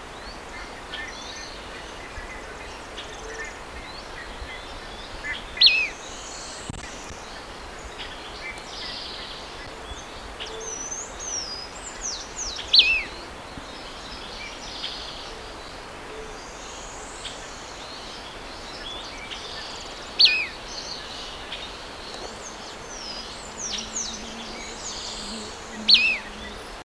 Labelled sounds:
Small-billed Elaenia (Elaenia parvirostris)
- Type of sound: call